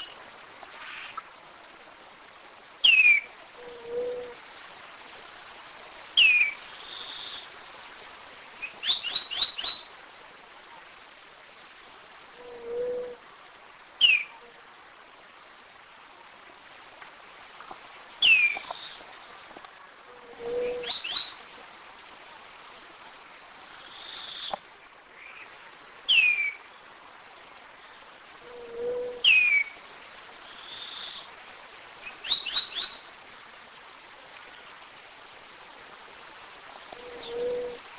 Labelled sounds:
Carib Grackle (Quiscalus lugubris)
- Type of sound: call